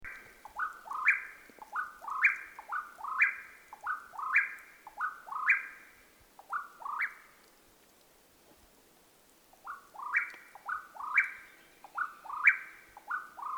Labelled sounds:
Mexican Whip-poor-will (Antrostomus arizonae)
- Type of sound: call
- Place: Prescott National Forest (near Prescott), Yavapai, Arizona, United States
- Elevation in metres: 1700
- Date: 2014-04-20 19:30
- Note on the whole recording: Response to playback. It called from high in the canopy of mixed conifer forest